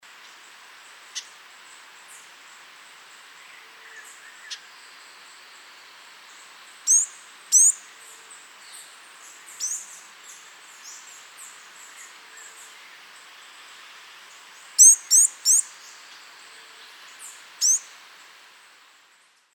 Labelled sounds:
Flame-crested Tanager (Loriotus cristatus)
- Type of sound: call
- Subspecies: brunneus
- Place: Paratí. Patrimônio, Brazil
- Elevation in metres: 50
- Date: 2003-11-10 09:50